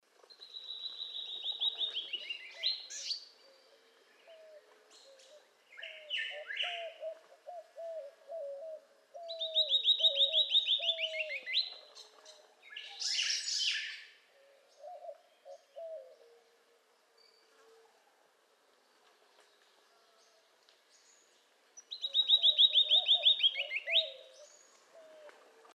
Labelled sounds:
Canyon Wren (Catherpes mexicanus)
- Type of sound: song
- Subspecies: meliphonus
- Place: Minas Nuevas, Álamos, Sonora, Mexico
- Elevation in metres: 500
- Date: 2018-07-20 07:00
- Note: three songs from the top of a 4m tall boulder; seems like an unusual terminal note; Arroyo Aguamarina